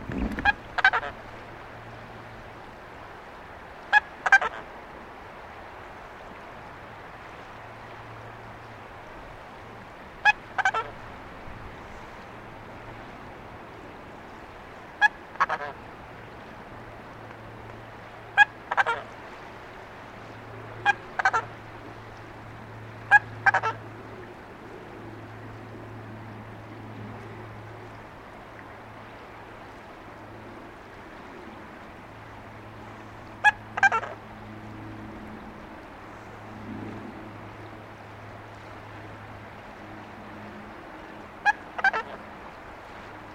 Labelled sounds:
Coscoroba Swan (Coscoroba coscoroba)
- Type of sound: call
- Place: Laguna Santa Maria, Porvenir, Tierra del Fuego, Región de Magallanes y de la Antártica Chilena, Chile
- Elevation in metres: 0
- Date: 2017-04-04 16:16
- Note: Recorded in windy conditions at a range of about 15 meters while we were in a car. We kept the microphone inside the car but aimed it through an open window, thus using the car as a windscreen. Habitat: shore of a large lagoon with low brush and very few trees. Equipment: Sony PCM-M10 and a Sennheiser ME67. Edits to the file: trimmed at both ends and normalized to -3 dB